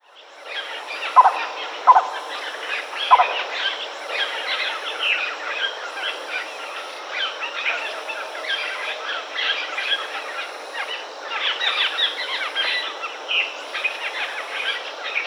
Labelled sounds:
Blue-bearded Bee-eater (Nyctyornis athertoni)
- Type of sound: call
- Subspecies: athertoni
- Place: Kalsee Eco-Lodge, Annapurna, Pokhara, Nepal
- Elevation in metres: 1900
- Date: 2023-10-29 16:14